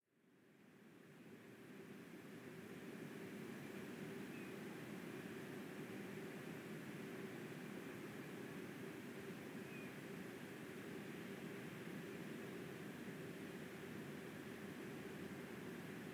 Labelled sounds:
European Golden Plover (Pluvialis apricaria)
- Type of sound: nocturnal flight call
- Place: Benicàssim, Castelló, Comunidad Valenciana, Spain
- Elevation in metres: 10
- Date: 2021-02-15 01:00